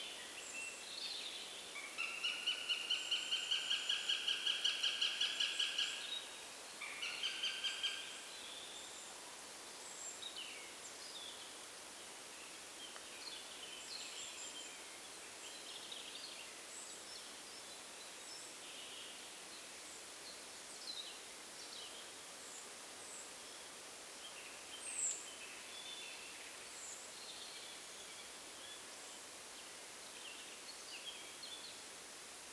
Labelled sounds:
Northern Goshawk (Accipiter gentilis)
- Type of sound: song